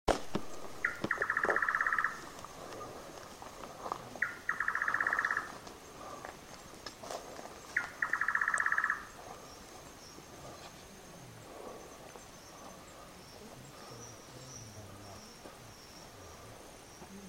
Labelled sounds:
Madagascar Nightjar (Caprimulgus madagascariensis)
- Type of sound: call
- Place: Berenty Reserve, Toliara Prov., Madagascar
- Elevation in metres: 160
- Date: 2015-11-22 20:00
- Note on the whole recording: Calling very well on this bright moonlit night, atop a Didierea